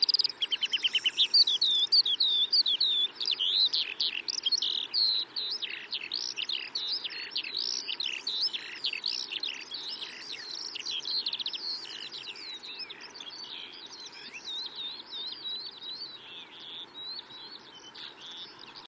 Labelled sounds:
Eurasian Skylark (Alauda arvensis)